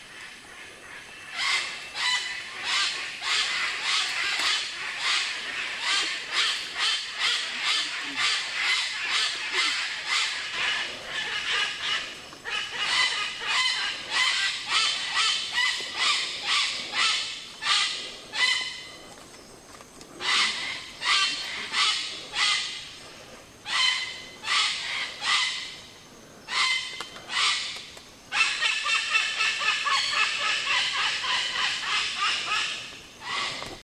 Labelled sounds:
Solomons Cockatoo (Cacatua ducorpsii)
- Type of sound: call, flight call
- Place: Isaisao Resort near Suavanao, Isabel Province, Solomon Islands
- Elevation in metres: 40
- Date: 2014-09-17 09:00
- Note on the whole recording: Several birds carrying on in dense forest